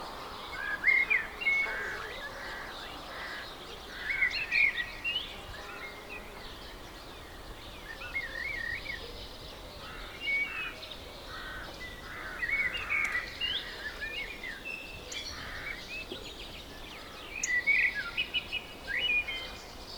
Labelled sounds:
Common Blackbird (Turdus merula)
- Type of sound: song
- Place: Gedser, Danmarksgade, Denmark
- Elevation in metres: 8
- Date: 2017-05-21 07:30
- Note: Volume increase applied. At ca 15.2 sec and 17.4 call from yellowhammer